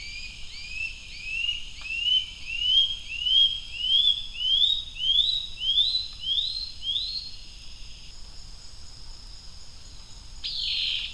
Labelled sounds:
Common Scale-backed Antbird (Willisornis poecilinotus)
- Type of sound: song